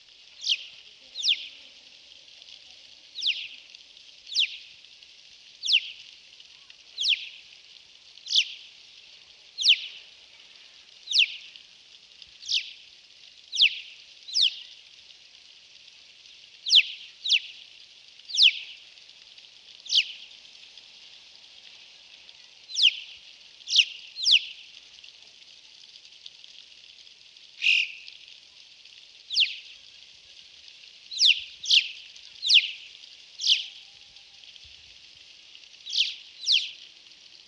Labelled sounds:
Alpine Chough (Pyrrhocorax graculus)
- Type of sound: call
- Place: Artesina, Italy
- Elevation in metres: 1500
- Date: 2012-02-25 13:00